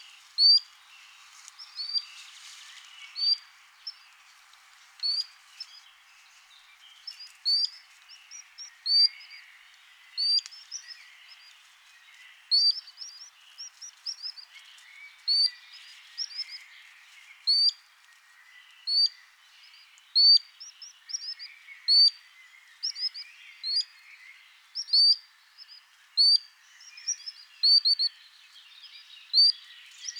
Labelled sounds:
Common Sandpiper (Actitis hypoleucos)